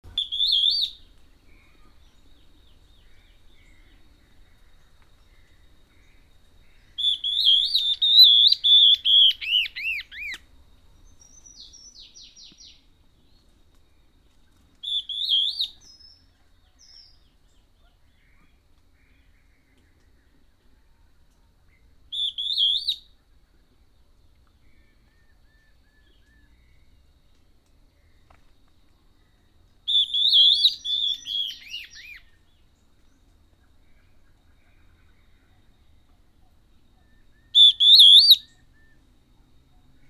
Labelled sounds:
Stripe-backed Antbird (Myrmorchilus strigilatus)
- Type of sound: song
- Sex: female, male
- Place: Boa Nova, BA - dry forest, Brazil
- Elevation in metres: 650
- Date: 2002-07-25 15:54
- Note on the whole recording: Mata de cipó - after playback of pre-recorded tape - song by pair, moving about on or close to ground - female sang the second, longer, dying away song